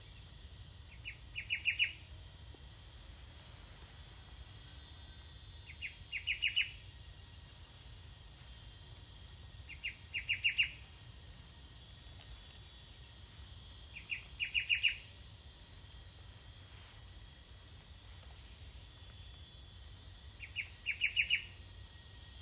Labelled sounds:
Blyth's Shrike-babbler (Pteruthius aeralatus)
- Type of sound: song
- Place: Tian Chi, Jian Feng Ling, Hainan, China
- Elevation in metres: 800
- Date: 2021-09-16 08:35